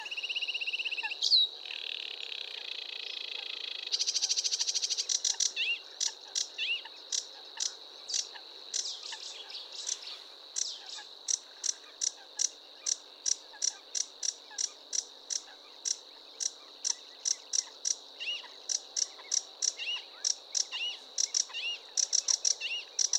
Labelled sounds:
Sedge Warbler (Acrocephalus schoenobaenus)
- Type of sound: imitation, song, mimicry/imitation
- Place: Observatoire de la Réserve Naturelle de l'Estuaire de la Seine (near Gonfreville-l'Orcher), Seine-Maritime, Normandie, France
- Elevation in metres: 10
- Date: 2022-04-26 06:00